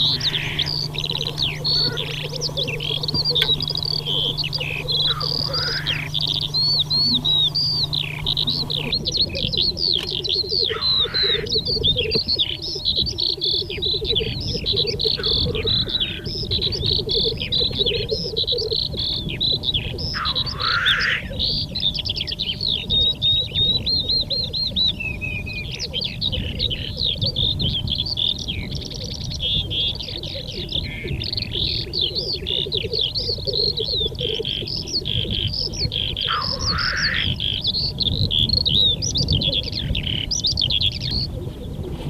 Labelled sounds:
Black Grouse (Lyrurus tetrix)